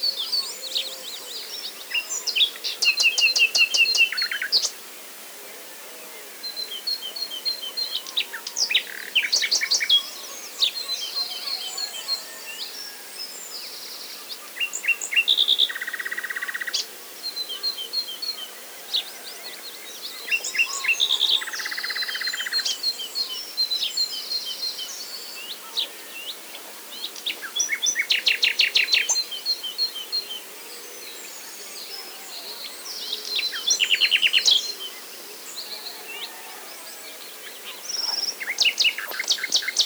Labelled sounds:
Common Nightingale (Luscinia megarhynchos)
- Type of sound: song